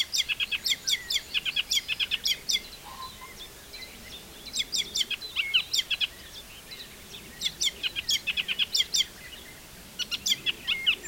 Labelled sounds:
Icterine Warbler (Hippolais icterina)
- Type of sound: song